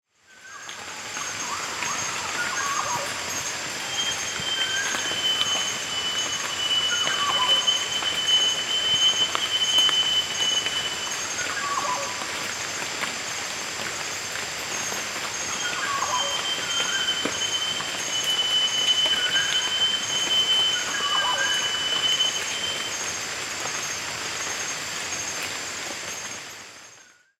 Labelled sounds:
Blue Jewel-babbler (Ptilorrhoa caerulescens)
- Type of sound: song
- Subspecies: caerulescens
- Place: near Malagufuk, Klasow Valley, Sorong, Papua Barat, Indonesia
- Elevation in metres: 100
- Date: 2019-08-29 07:00